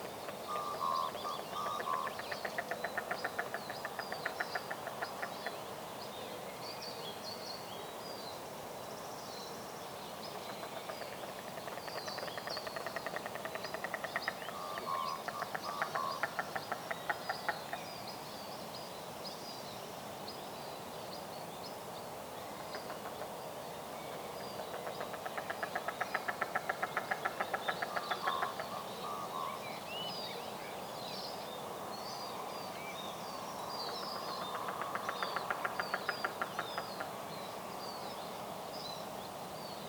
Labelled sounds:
Common Merganser (Mergus merganser)